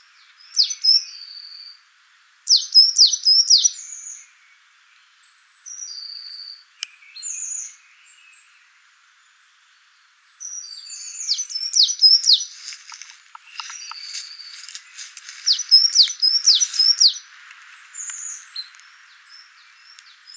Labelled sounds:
Coal Tit (Periparus ater)